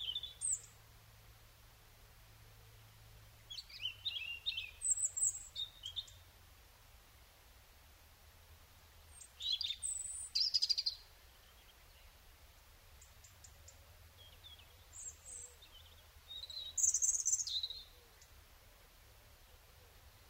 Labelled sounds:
European Robin (Erithacus rubecula)
- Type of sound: song